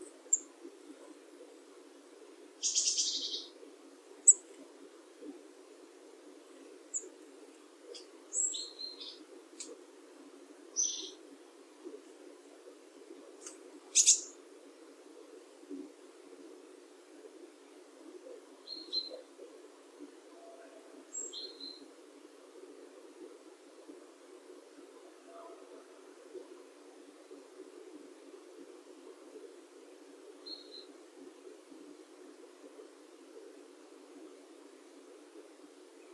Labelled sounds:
Great Tit (Parus major)
- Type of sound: call